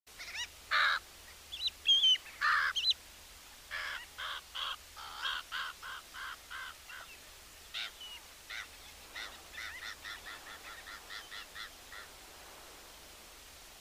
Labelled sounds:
Slender-billed Gull (Chroicocephalus genei)
- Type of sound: begging call, call
- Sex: female, male
- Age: juvenile
- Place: salinas de bonanza, sanlúcar de barrameda, cádiz, andalucía, Spain
- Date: 2016-08-07